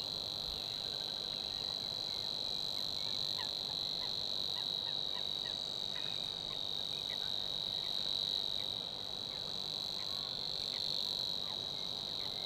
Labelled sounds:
Savi's Warbler (Locustella luscinioides)
- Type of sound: song